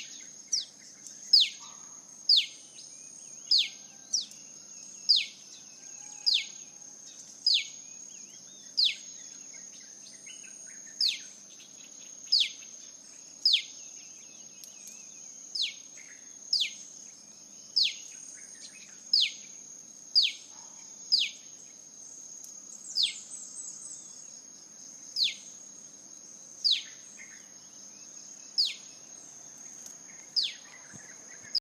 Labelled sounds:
Common Tailorbird (Orthotomus sutorius)